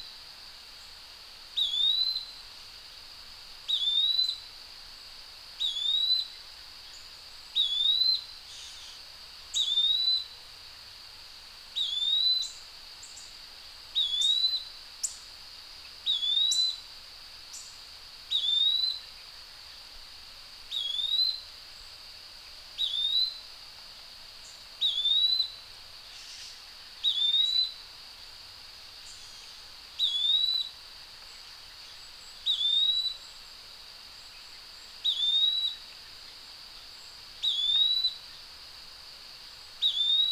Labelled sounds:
Eastern Wood Pewee (Contopus virens)
- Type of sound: song